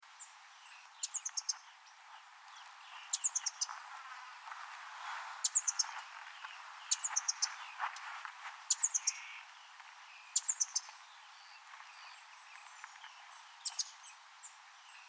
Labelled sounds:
African Dusky Flycatcher (Muscicapa adusta)
- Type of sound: call
- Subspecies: pumila
- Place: Oloololo Escarpment, West Maasai Mara, Kenya
- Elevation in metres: 1800
- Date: 2016-11-01 07:30